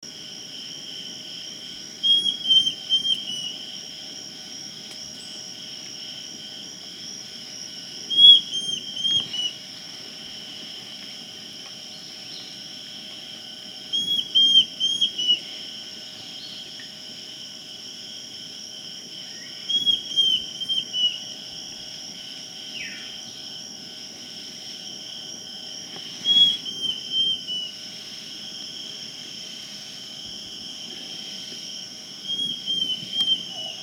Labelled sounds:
Cordillera Azul Antbird (Myrmoderus eowilsoni)
- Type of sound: song
- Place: Plataforma, San Martin, Peru
- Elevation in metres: 1300
- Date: 2016-11-19 07:00
- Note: Singing while walking on the forest floor